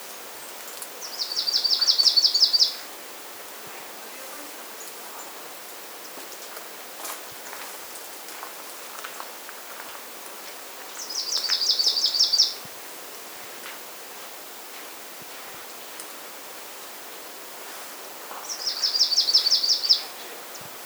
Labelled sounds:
White-tailed Nuthatch (Sitta himalayensis)
- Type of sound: song
- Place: Almora (near Kosi Range), Kumaon Division, Uttarakhand, India
- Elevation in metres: 2400
- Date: 2023-02-15 10:00
- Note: One in trees in old broadleaf forest along Kunjakharak Road